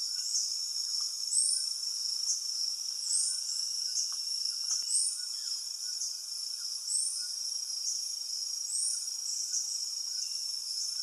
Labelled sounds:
Paradise Tanager (Tangara chilensis)
- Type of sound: dawn song